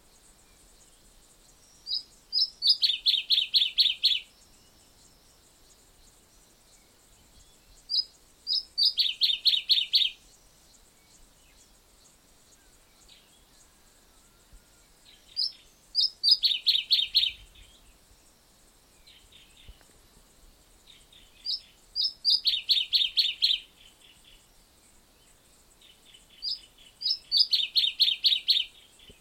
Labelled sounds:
Barratt's Warbler (Bradypterus barratti)